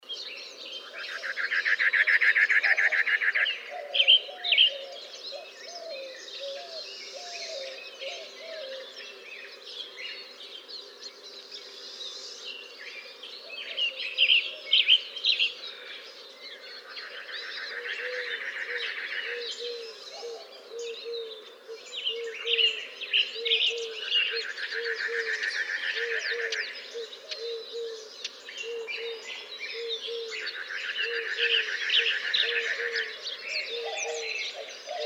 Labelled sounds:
Cactus Wren (Campylorhynchus brunneicapillus)
- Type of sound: song
- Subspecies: couesi
- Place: Portal, Arizona, United States
- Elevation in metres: 1400
- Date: 2015-05-29 07:26
- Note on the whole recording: singing from the top of a 20m Arizona Cypress; quality better after 2:50